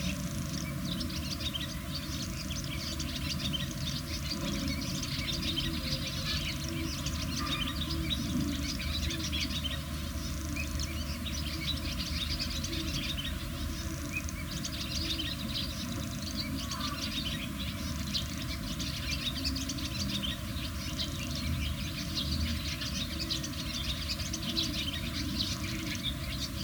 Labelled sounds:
Barn Swallow (Hirundo rustica)